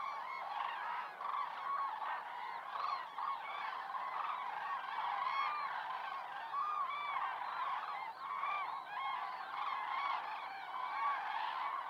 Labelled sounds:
Common Crane (Grus grus)